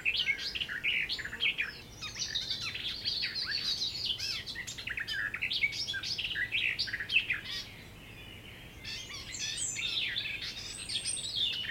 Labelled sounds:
Garden Warbler (Sylvia borin)
- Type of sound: song